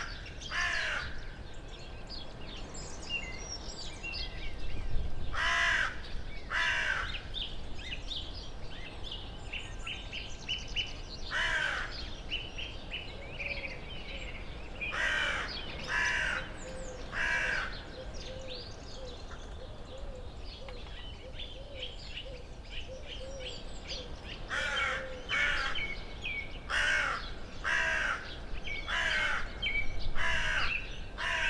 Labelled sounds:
Carrion Crow (Corvus corone)